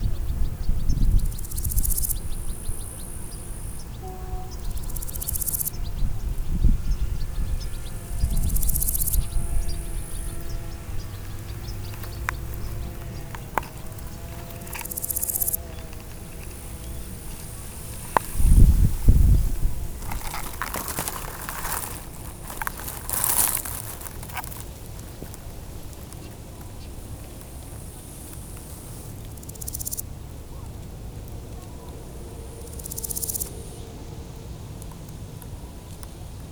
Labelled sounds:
Chrysochraon dispar
- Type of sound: calling song